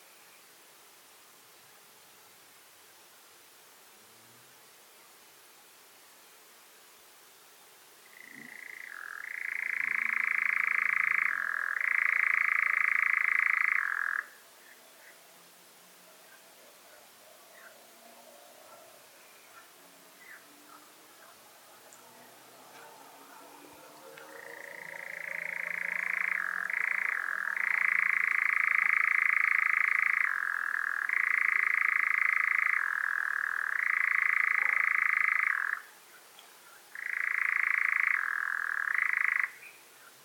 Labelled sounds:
European Nightjar (Caprimulgus europaeus)
- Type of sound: song